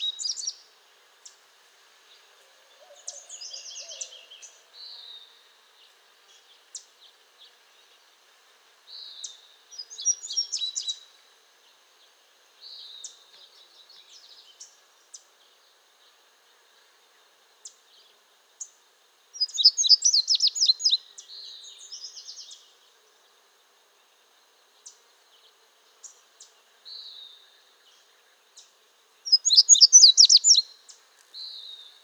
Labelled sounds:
Indigo Bunting (Passerina cyanea)
- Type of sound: song